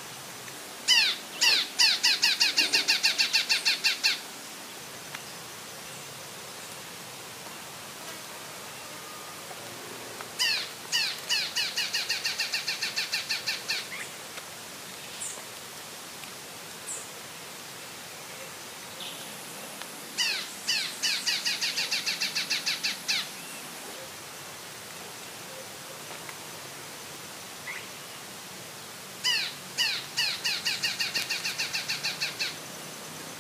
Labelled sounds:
Grey-hooded Flycatcher (Mionectes rufiventris)
- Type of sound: song